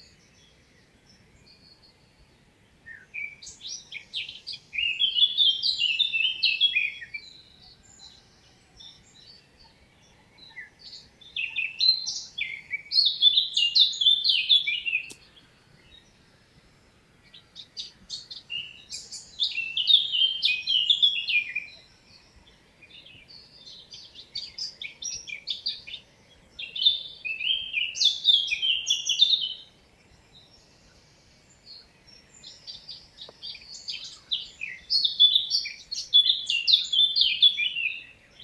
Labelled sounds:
Eurasian Blackcap (Sylvia atricapilla)
- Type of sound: song